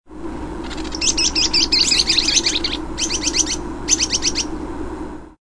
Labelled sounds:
Light-crowned Spinetail (Cranioleuca albiceps)
- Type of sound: song
- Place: above Sandia, Puno, Peru
- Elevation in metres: 2870
- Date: 2011-05-23 16:45